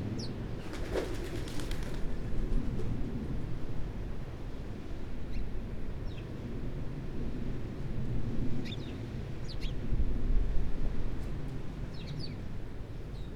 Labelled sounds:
House Sparrow (Passer domesticus)
- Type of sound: call